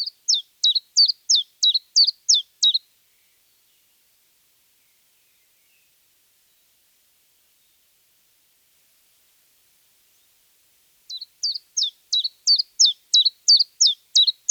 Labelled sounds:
Common Chiffchaff (Phylloscopus collybita)
- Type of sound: song